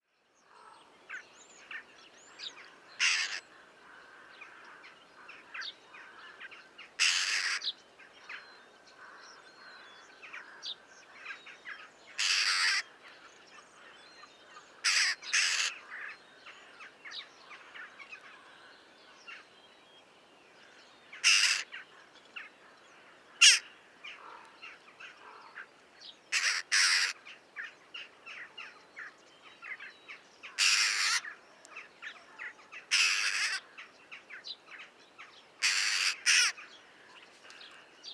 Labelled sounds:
Western Jackdaw (Coloeus monedula)
- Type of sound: call
- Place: Lange, Kambja Parish, Tartu maakond, Estonia
- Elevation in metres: 40
- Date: 2022-09-11 08:00